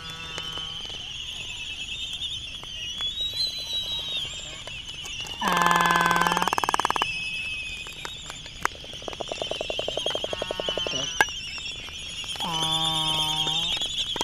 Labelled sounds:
Laysan Albatross (Phoebastria immutabilis)